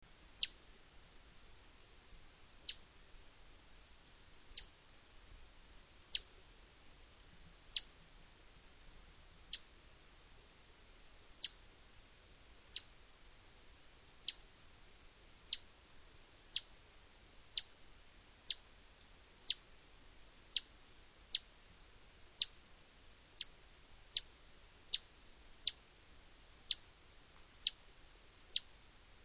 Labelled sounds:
Scaly-breasted Cupwing (Pnoepyga albiventer)
- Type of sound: call
- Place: Pelling, Sikkim, India
- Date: 2006-01-27